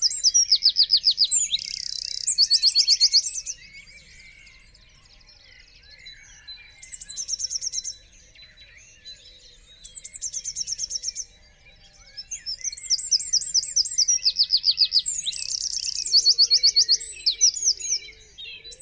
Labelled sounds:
Eurasian Wren (Troglodytes troglodytes)
- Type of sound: song